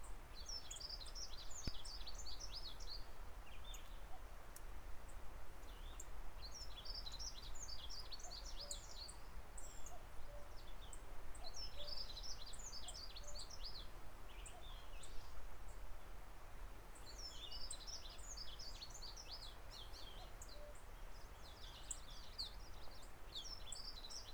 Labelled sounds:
Yellow-throated Bunting (Emberiza elegans)
- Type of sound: song